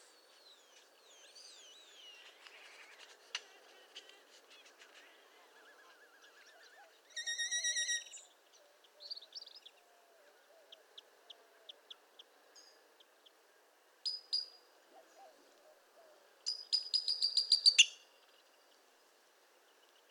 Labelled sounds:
Great-tailed Grackle (Quiscalus mexicanus)
- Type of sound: song